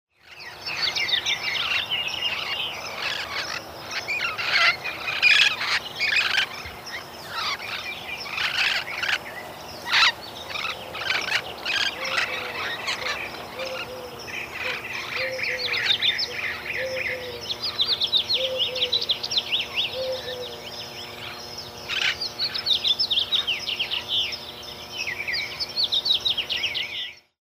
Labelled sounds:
Red-crowned Amazon (Amazona viridigenalis)
- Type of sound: flight call
- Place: Tecolote Canyon, San Diego, San Diego County, California, United States
- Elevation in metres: 20
- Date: 2015-04-13 06:16
- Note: two dozen high overhead in flight